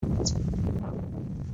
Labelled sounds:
American Yellow Warbler (Setophaga aestiva)
- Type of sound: call
- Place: Argyll and Bute Council, Scotland, United Kingdom
- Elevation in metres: 10
- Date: 2023-10-03 12:00